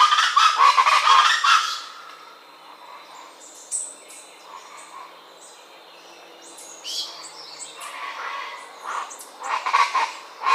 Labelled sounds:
Rufous-vented Chachalaca (Ortalis ruficauda)
- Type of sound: song